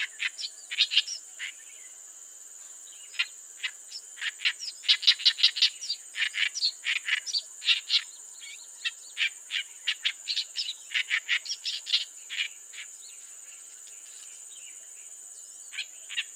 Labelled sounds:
Oriental Reed Warbler (Acrocephalus orientalis)
- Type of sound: subsong